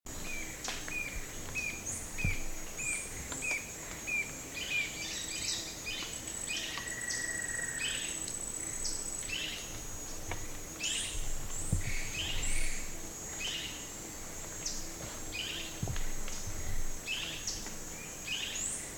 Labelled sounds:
Yellow-throated Antwren (Myrmotherula ambigua)
- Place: PNN Chiribiquete, cuñaré, Colombia
- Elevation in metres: 350
- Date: 2000-01-11